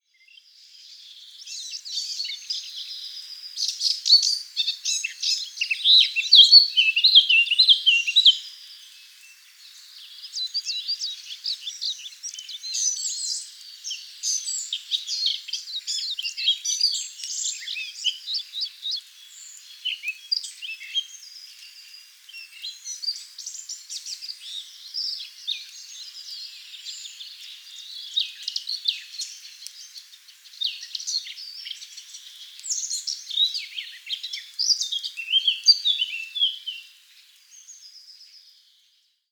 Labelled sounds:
Eurasian Blackcap (Sylvia atricapilla)
- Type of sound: song
- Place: Staupshaugen, Levanger, Nord-Trøndelag, Norway
- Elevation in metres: 20
- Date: 2015-05-12 07:00
- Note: atypical song